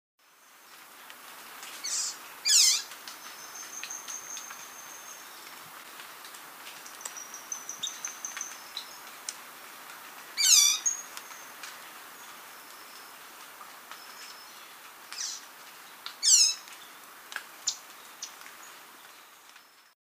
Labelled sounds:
Slaty Antwren (Myrmotherula schisticolor)
- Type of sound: call
- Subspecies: schisticolor
- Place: Esmeraldas: Río Negro Chico, S of Alto Tambo, Ecuador
- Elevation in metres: 1100